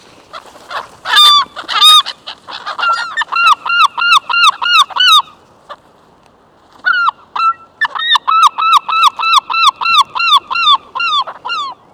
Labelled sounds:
European Herring Gull (Larus argentatus)
- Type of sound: call, song, adult bird, long call
- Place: Le Touquet-Paris-Plage, Pas-de-Calais, Hauts-de-France, France
- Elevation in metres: 10
- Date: 2018-04-07 15:00